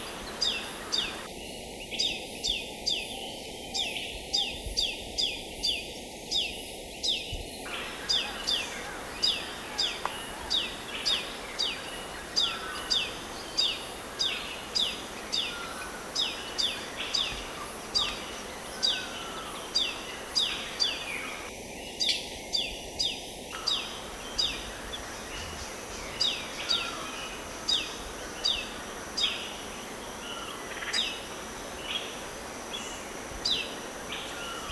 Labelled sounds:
Rufous-winged Sunbird (Cinnyris rufipennis)
- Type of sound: call